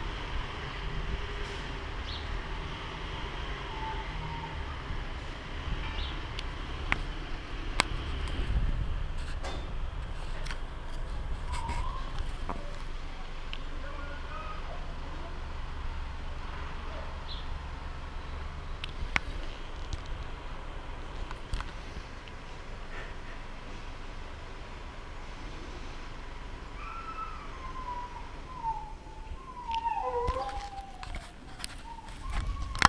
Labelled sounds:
Italian Sparrow (Passer italiae)
- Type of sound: call